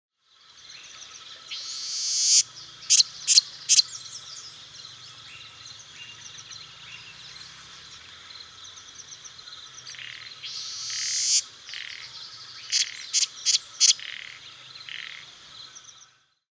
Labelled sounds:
Coastal Cisticola (Cisticola haematocephalus)